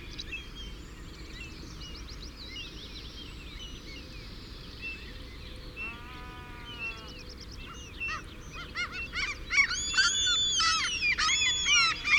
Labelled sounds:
Common Gull (Larus canus)